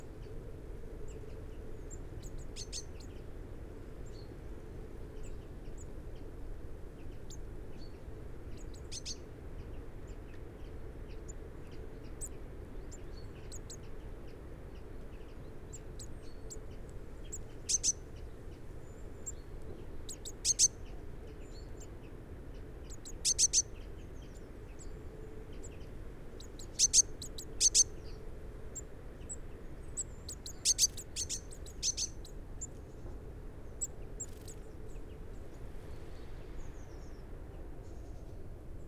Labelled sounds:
Eurasian Blue Tit (Cyanistes caeruleus)
- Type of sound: call
- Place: Ryedale District (near West Lutton), North Yorkshire, England, United Kingdom
- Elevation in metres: 100
- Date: 2017-02-13 08:15
- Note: Blue tit calls ... not filtered ... parabolic ... background noise